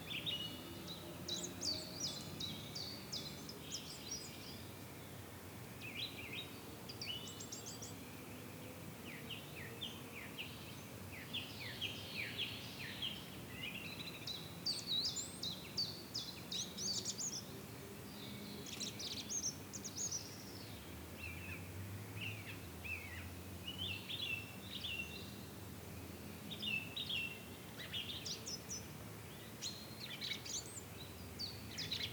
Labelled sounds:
Song Thrush (Turdus philomelos)
- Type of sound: song